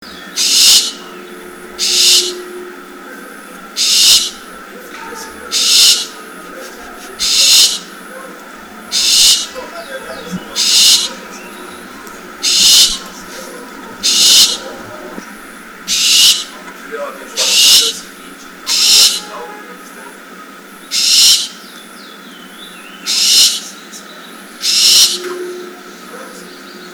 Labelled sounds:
American Barn Owl (Tyto furcata)
- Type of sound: call
- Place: Monte Alegre, Telêmaco Borba, Paraná, Brazil
- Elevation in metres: 850
- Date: 2015-07-17 20:30
- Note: FCF01467 - Fonoteca Casa da Floresta